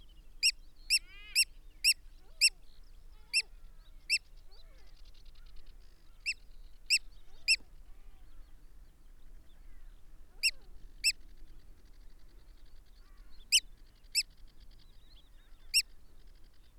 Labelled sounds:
Eurasian Oystercatcher (Haematopus ostralegus)
- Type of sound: call